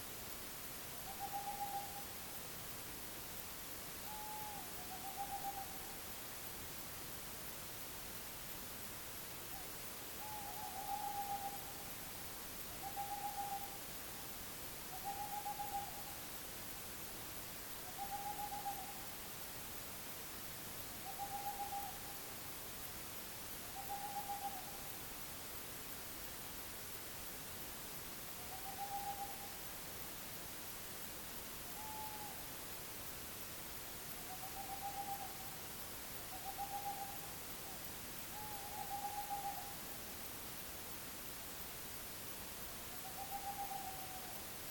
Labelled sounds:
Boreal Owl (Aegolius funereus)